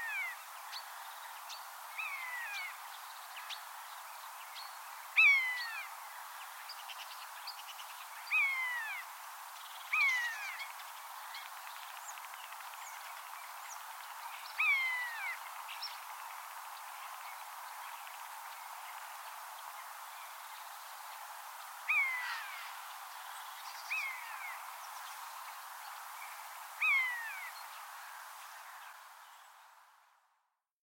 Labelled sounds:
Common Buzzard (Buteo buteo)
- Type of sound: flight call